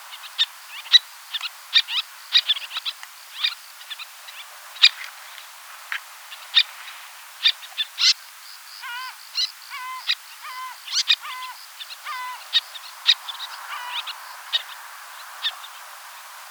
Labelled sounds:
Little Tern (Sternula albifrons)
- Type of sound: call, flight call
- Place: Saintes-Maries-de-la-Mer, Bouches-du-Rhône, Provence-Alpes-Côte d'Azur, France
- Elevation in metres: 0
- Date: 2017-05-26 20:00